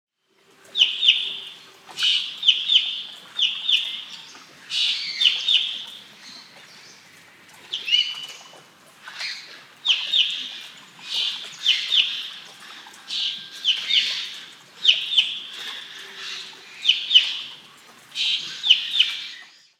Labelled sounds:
Black Drongo (Dicrurus macrocercus)
- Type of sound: call
- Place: Bardia National Park, Bheri, Mid-Western Region, Nepal
- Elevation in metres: 180
- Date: 2013-04-07 07:30